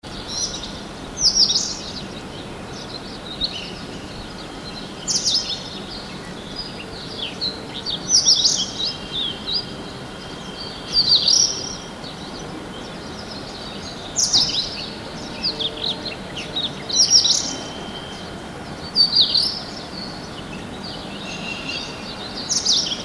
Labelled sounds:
Indian Robin (Copsychus fulicatus)
- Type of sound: song
- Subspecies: intermedius
- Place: Shapura House, Bani Park, Jaipur, Rajastan, India
- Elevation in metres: 200
- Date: 2011-03-09
- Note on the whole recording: Quite common around the hotel